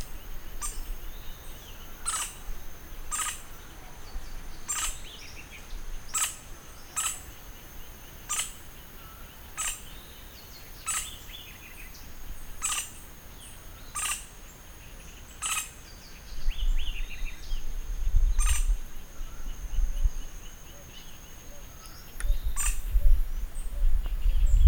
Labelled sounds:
Crimson-crested Woodpecker (Campephilus melanoleucos)
- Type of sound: song